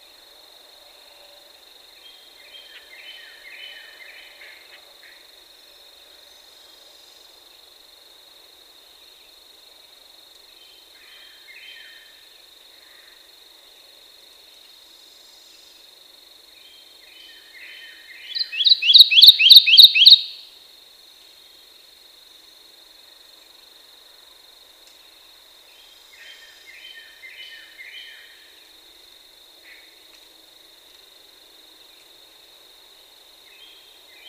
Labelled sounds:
Kentucky Warbler (Geothlypis formosa)
- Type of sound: song